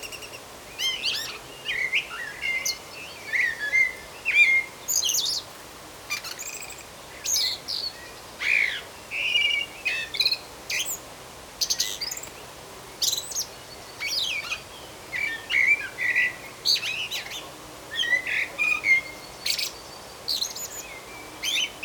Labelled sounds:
Common Blackbird (Turdus merula)
- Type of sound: subsong